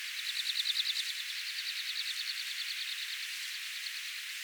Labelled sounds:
Arctic Warbler (Phylloscopus borealis)
- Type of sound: song
- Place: Baikal Ringing Station, Tankhoy, Irkutsk, Russian Federation
- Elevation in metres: 440
- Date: 2018-06-06 08:17